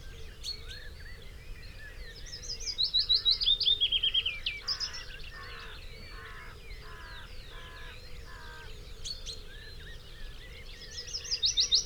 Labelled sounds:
Willow Warbler (Phylloscopus trochilus)
- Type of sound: song